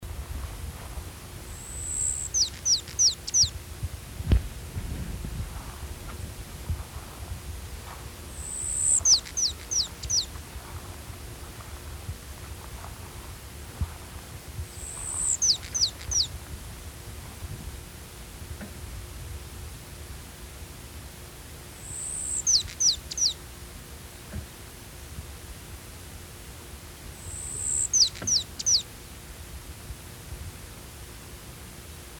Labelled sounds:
Ash-breasted Sierra Finch (Geospizopsis plebejus)
- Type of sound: song
- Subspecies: plebejus
- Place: Jujuy: 6 km S Laguna de Pozuelos, Argentina
- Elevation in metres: 3680
- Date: 2009-03-21 09:20
- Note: Tape ref. B 159-166